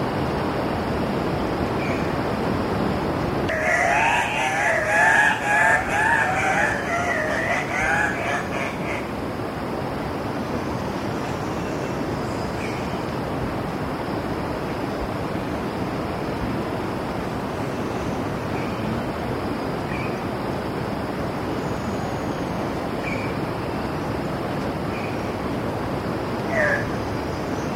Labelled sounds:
Andean Cock-of-the-rock (Rupicola peruvianus)
- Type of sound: calling at lek